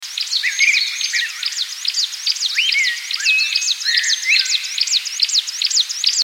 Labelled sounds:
Chinese Leaf Warbler (Phylloscopus yunnanensis)
- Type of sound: song
- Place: China Mian shan, Shanxi province, China
- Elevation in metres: 1200
- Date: 2006-05-05 06:00